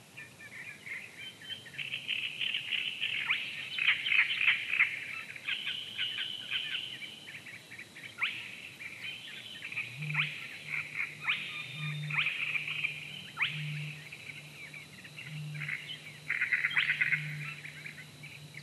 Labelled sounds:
Great Reed Warbler (Acrocephalus arundinaceus)
- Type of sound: song